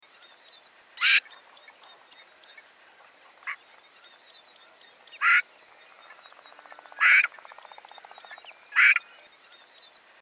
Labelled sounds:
Northern Black Korhaan (Afrotis afraoides)
- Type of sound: song
- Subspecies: afraoides
- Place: Faan Meintjes Nature Reserve (near Klerksdorp), Southern DC, North West, South Africa
- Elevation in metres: 1400
- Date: 2019-10-28 05:56